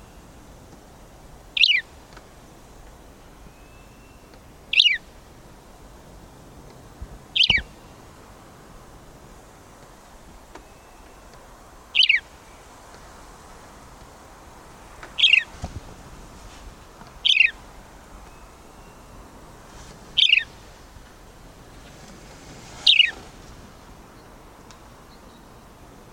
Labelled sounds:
Eastern Clapper Lark (Mirafra fasciolata)
- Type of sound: call